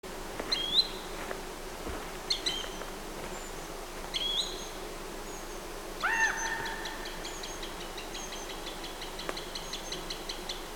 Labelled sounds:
Northern Raven (Corvus corax)
- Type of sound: call
- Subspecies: kamtschaticus
- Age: juvenile
- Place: Khonuu, Momskiy Natsional'nyy Ulus, Respublika Sakha (Yakutiya), Russian Federation
- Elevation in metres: 200
- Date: 2021-07-23 08:00
- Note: 6 sec